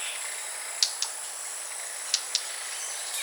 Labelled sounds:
Green Kingfisher (Chloroceryle americana)
- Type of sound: call
- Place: Sani Lodge, Sucumbíos, Ecuador
- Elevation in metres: 240
- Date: 2019-05-16 09:00